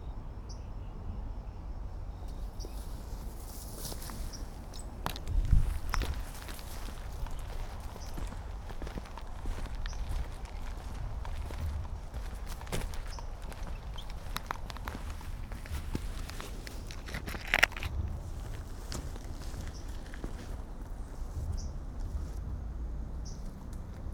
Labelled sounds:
Arctic Warbler (Phylloscopus borealis)
- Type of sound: call